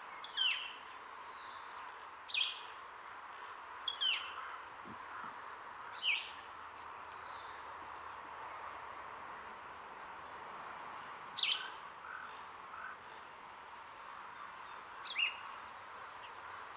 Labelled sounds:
Plumbeous Vireo (Vireo plumbeus)
- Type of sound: song